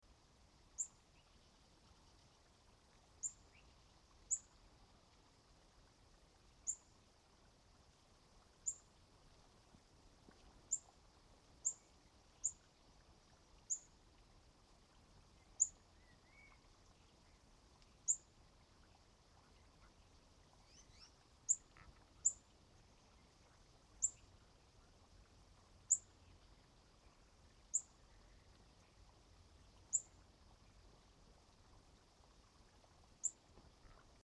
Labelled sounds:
Ashy-throated Warbler (Phylloscopus maculipennis)
- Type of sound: call
- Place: Rishop, Darjeeling, West Bengal, India
- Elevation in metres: 2200
- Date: 2015-12-24 13:00